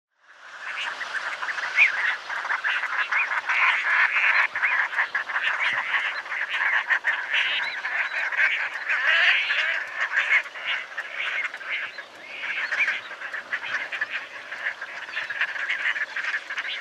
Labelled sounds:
Crested Duck (Lophonetta specularioides)
- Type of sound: call
- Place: Porvenir, XII Región, Chile
- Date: 2018-12-12 07:00